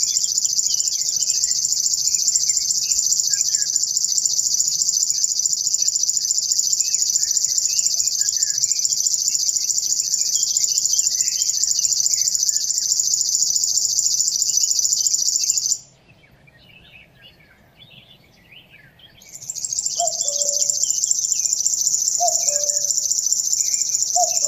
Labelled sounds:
River Warbler (Locustella fluviatilis)
- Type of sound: song